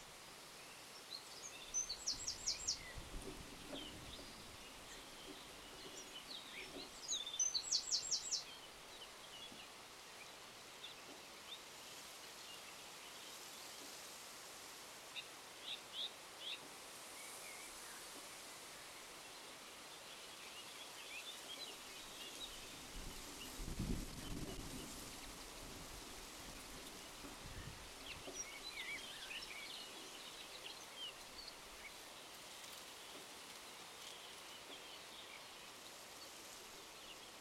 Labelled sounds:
Common Whitethroat (Curruca communis)
- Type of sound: song